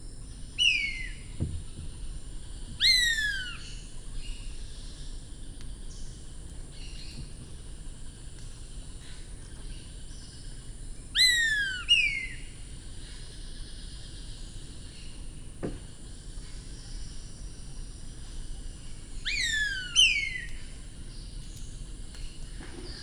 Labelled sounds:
Crane Hawk (Geranospiza caerulescens)
- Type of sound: call
- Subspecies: nigra
- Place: El Castaño, Mapastepec, Chiapas, Mexico
- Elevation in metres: 10
- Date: 2018-10-07 12:30
- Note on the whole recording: Wildtronics mono amplified two different birds vocalize